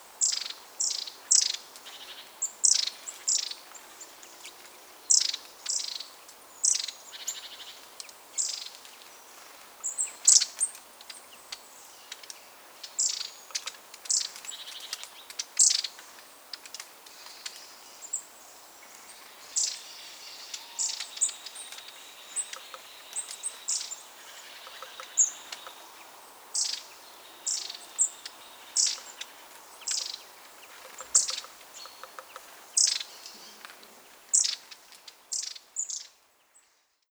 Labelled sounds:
Long-tailed Tit (Aegithalos caudatus)
- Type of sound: call